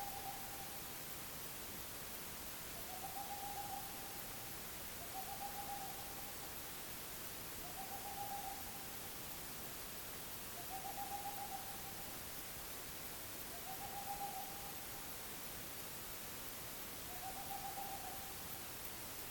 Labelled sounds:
Boreal Owl (Aegolius funereus)